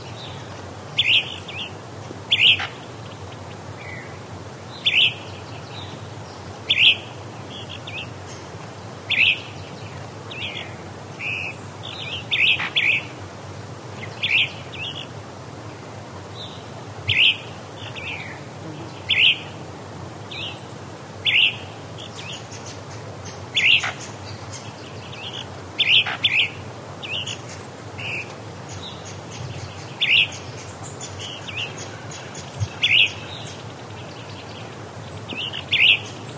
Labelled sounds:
Chilean Elaenia (Elaenia chilensis)
- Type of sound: call